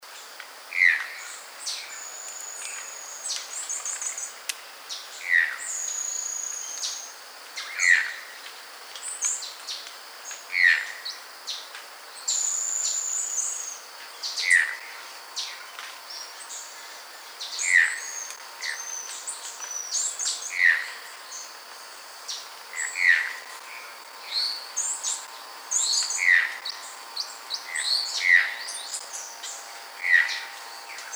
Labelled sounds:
Green-billed Toucan (Ramphastos dicolorus)
- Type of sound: song
- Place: Ubatuba, SP. Corcovado, Brazil
- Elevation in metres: 20
- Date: 1995-04-15 07:00